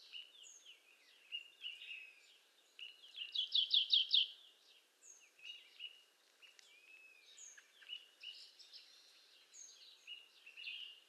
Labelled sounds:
Olive Warbler (Peucedramus taeniatus)
- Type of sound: song